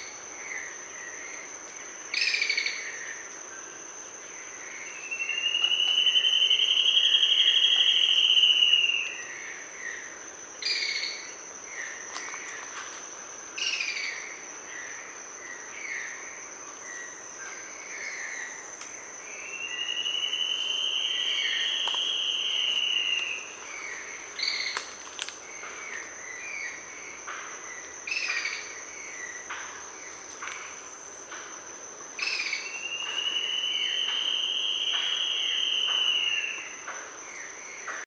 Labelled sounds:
Spot-backed Antshrike (Hypoedaleus guttatus)
- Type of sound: song